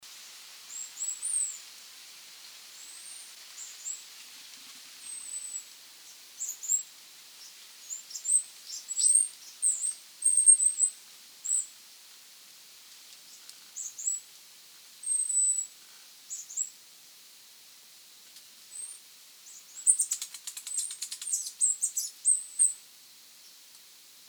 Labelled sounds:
Bagobo Babbler (Leonardina woodi)
- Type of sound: call
- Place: New Bataan, Compostela Valley, Davao Region, Philippines
- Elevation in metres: 1300
- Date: 2020-02-12 07:49